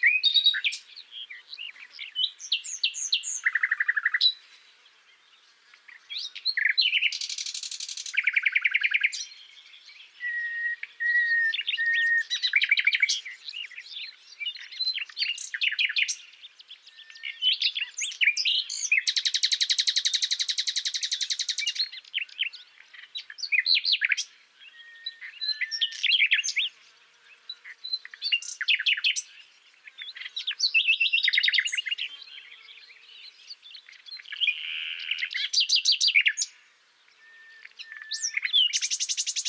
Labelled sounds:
Common Nightingale (Luscinia megarhynchos)
- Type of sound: song